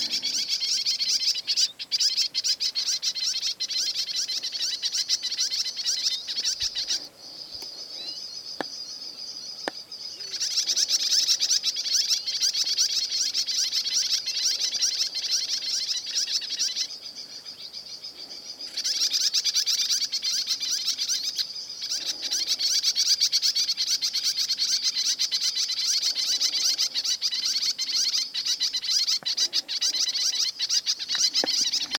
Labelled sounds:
Roberts's Warbler (Oreophilais robertsi)
- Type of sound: call
- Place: Nyanga, Manicaland, Zimbabwe
- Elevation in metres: 2300
- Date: 2015-05-19 11:00
- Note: Typical calls produced by a small group of birds